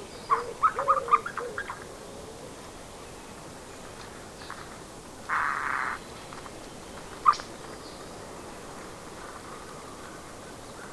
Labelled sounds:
Eurasian Jay (Garrulus glandarius)